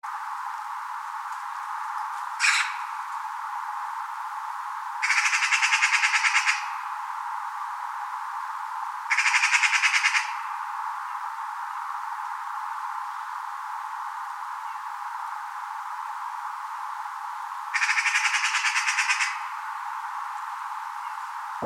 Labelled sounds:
Eurasian Magpie (Pica pica)
- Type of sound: call
- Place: Cheboksary, gorod Cheboksary, Республика Чувашская - Чувашия, Russian Federation
- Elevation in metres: 190
- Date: 2014-12-14 10:00